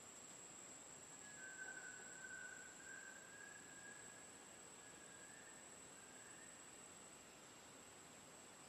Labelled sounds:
Variegated Tinamou (Crypturellus variegatus)
- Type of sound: song
- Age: adult
- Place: Trilha da castanheira - FLONA de Carajás, Brazil
- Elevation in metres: 700
- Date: 2023-09-08 15:40
- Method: in the hand